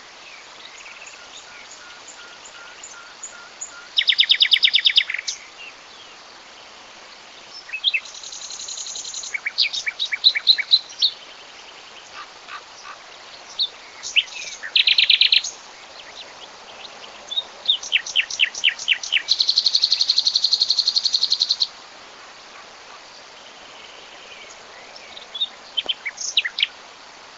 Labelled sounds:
Common Nightingale (Luscinia megarhynchos)
- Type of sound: song